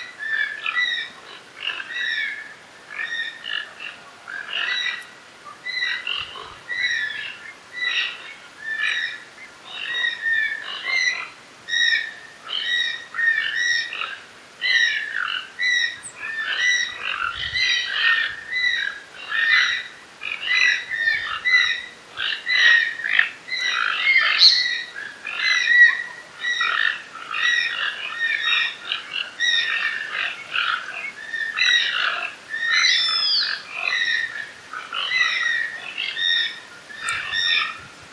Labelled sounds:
Toco Toucan (Ramphastos toco)
- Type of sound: call